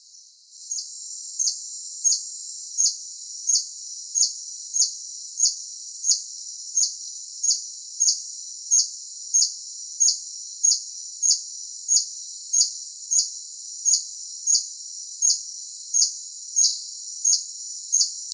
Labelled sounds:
White-bearded Hermit (Phaethornis hispidus)
- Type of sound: song
- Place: Cocha Cashu Biological Station, Manu National Park, Peru
- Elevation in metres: 350
- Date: 2001-10-02
- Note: long series of call notes by displaying male. Habitat: Evergreen lowland forest, Flood plain forest. Ref: CC12A516